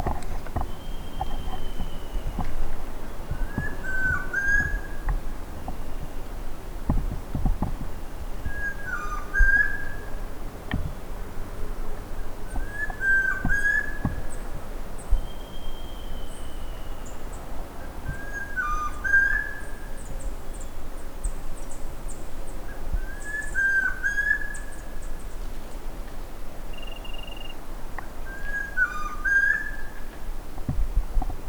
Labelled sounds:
Chestnut-crowned Antpitta (Grallaria ruficapilla)
- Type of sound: song
- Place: San Francisco, Putumayo, Colombia
- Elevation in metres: 1900
- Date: 2017-07-16 10:30
- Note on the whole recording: A single individual was song adjacent in the road from Sibundoy to Mocoa, secondary forest